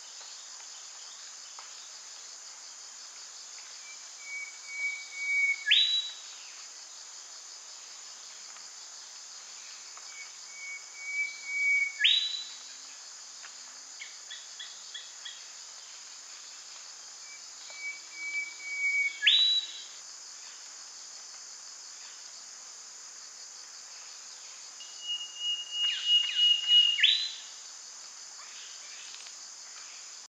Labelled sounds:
Drab Whistler (Pachycephala griseonota)
- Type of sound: song